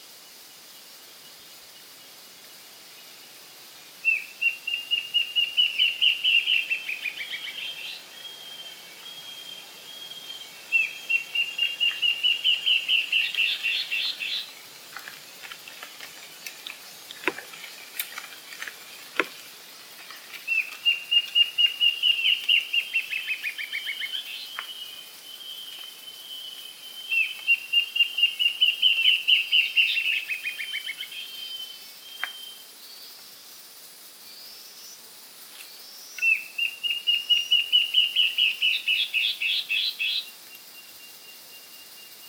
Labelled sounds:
Rondonia Warbling Antbird (Hypocnemis ochrogyna)
- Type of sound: song